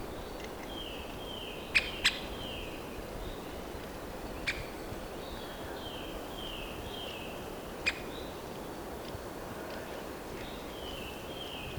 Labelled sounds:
Middle Spotted Woodpecker (Dendrocoptes medius)
- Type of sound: call
- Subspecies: medius
- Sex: male
- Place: Buda Hills, Budapest, Hungary
- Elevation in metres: 460
- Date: 2018-04-04 10:30
- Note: Male making sharp, contact, chip notes. Recording not edited in any way. Windy background noise